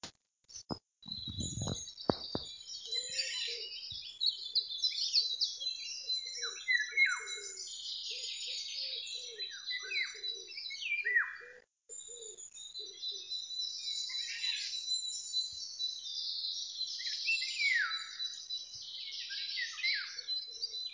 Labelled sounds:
Eurasian Golden Oriole (Oriolus oriolus)
- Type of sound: song
- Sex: male
- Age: adult
- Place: Arrondissement de Tournai-Mouscron (near Brunehaut), Hainaut, Wallonia, Belgium
- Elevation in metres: 10
- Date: 2019-05-12 11:00